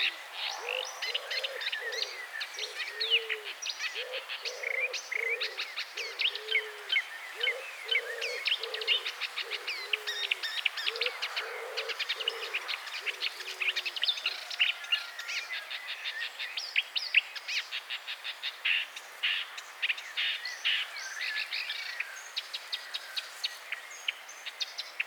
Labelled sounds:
Marsh Warbler (Acrocephalus palustris)
- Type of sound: song